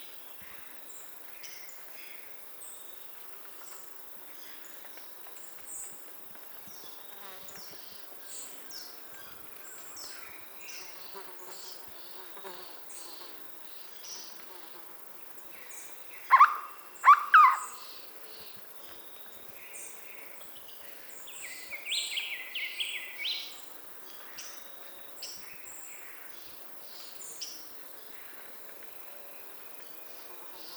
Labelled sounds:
Hooded Berryeater (Carpornis cucullata)
- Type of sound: song